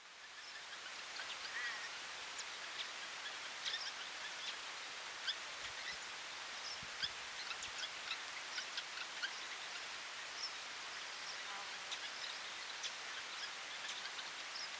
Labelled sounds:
Quailfinch (Ortygospiza atricollis)
- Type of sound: call, flight call
- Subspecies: atricollis
- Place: Réserve de faune de Ndiael, Saint-Louis, Senegal
- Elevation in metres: 10
- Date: 2014-05-10 10:30